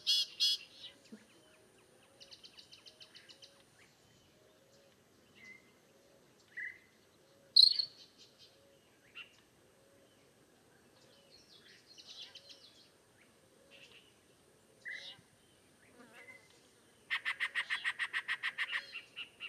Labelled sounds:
Yellow-breasted Chat (Icteria virens)
- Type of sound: song